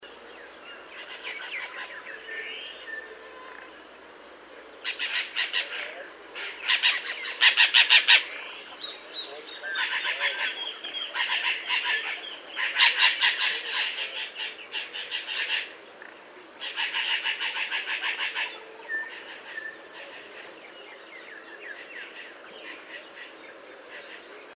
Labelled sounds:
Purplish Jay (Cyanocorax cyanomelas)
- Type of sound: flight call
- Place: Pousada Araras, Pantanal, MT, Brazil
- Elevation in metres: 120
- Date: 2003-12-04 06:37
- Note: seasonally flooded pasture and gallery woodland